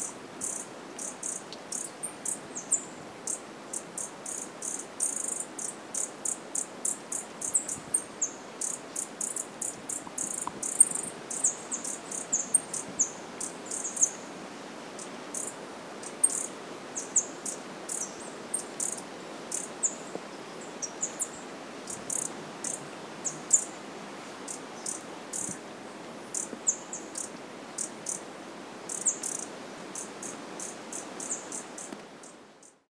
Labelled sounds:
Speckled Hummingbird (Adelomyia melanogenys)
- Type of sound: call